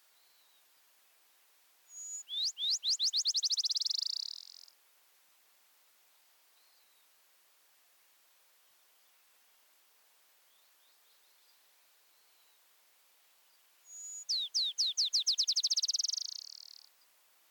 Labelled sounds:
Black-chinned Sparrow (Spizella atrogularis)
- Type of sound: song